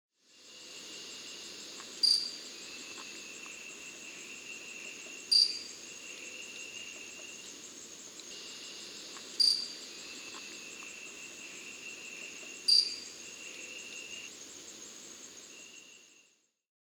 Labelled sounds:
Short-tailed Pygmy Tyrant (Myiornis ecaudatus)
- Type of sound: call
- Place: Brownsberg, Brokopondo, Suriname
- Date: 2014-03-18 09:30